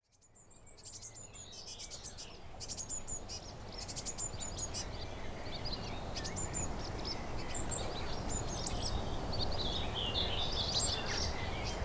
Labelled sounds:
Eurasian Blue Tit (Cyanistes caeruleus)
- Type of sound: call
- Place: Great Britain (near Saint Mellons), Cardiff, Wales, United Kingdom
- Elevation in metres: 10
- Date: 2021-06-05 08:58